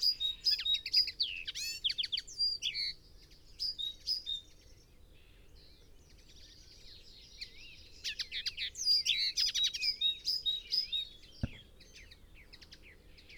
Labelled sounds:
Common Linnet (Linaria cannabina)